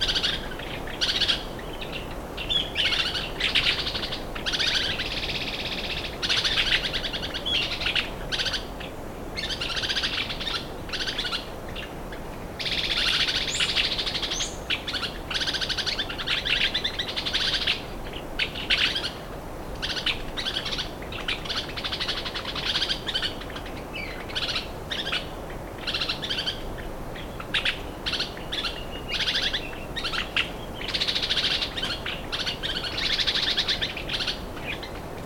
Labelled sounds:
Western Fire-eye (Pyriglena maura)